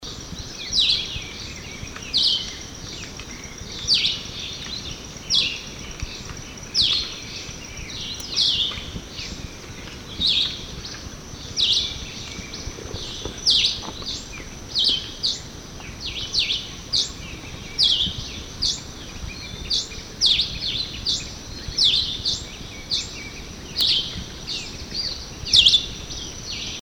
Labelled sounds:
Chivi Vireo (Vireo chivi)
- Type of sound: song
- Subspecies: griseobarbatus
- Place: AM Ecuador Manabí: Río Ayampe
- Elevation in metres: 50
- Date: 1991-12-31